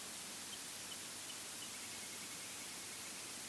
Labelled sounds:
Little Grebe (Tachybaptus ruficollis)
- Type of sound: nocturnal flight call
- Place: North Leigh, Oxfordshire., United Kingdom
- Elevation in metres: 140
- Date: 2020-05-08 00:30
- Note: Distant flight call. Overflying garden, no wetland nearby